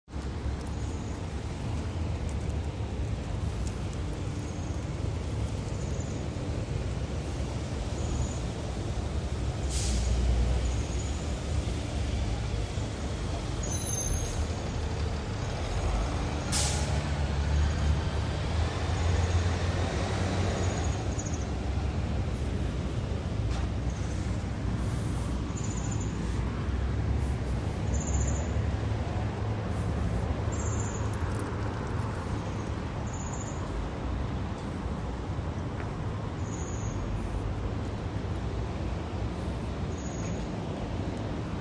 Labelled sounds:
Ferruginous Pygmy Owl (Glaucidium brasilianum)
- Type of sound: Sonidos de reclamo de pichones/juveniles de cabure
- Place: Buenos Aires, Comuna 15, Buenos Aires, Argentina
- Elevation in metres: 10
- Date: 2023-12-05 23:01
- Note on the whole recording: Buscando el sonido que grabe, vi dos pichones de cabure asomar del hueco de un arbol. Dos dias mas tarde fui, siguiendo el mismo sonido vi al volantinero bajar al piso y subir a un arbol y de ahi pasar a una terraza (todo con la misma vocalizacion que grabe en este audio)